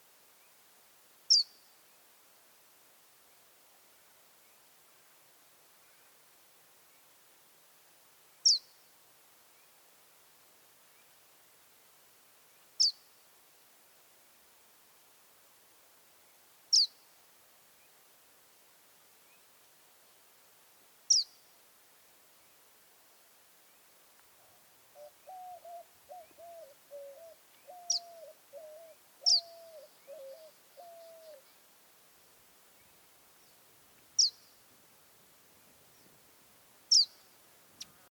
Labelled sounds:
Verdin (Auriparus flaviceps)